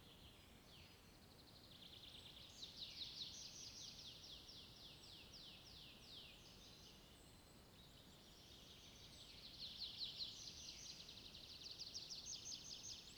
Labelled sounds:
Tree Pipit (Anthus trivialis)
- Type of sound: song